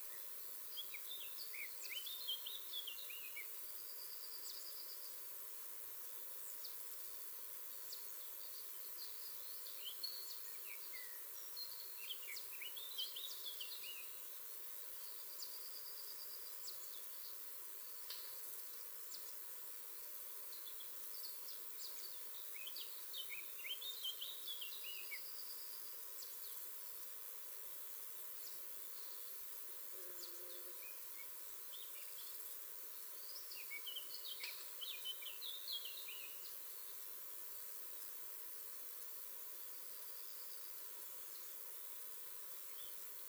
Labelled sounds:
Eurasian Blackcap (Sylvia atricapilla)
- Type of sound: song